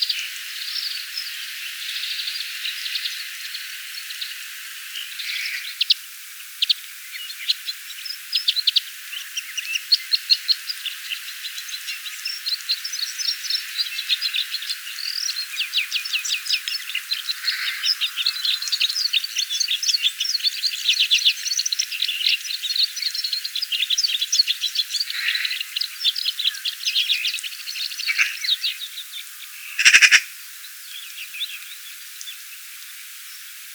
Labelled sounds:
Two-barred Crossbill (Loxia leucoptera)